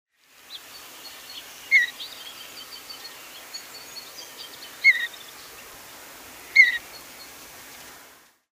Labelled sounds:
Mountain Bluebird (Sialia currucoides)
- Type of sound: flight call
- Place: Ramona Grasslands, Rangeland Rd, San Diego County, California, United States
- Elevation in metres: 420
- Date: 2018-01-06 08:40